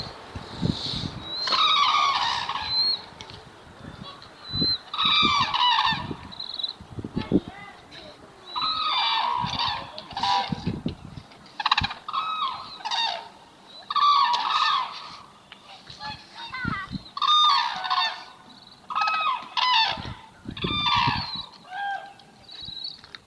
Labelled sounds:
Red-crowned Crane (Grus japonensis)
- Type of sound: call
- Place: Tsurui, Hokkaido, Japan
- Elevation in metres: 40
- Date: 2018-02-17 10:30
- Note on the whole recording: Group of c. 150 birds at a feeding site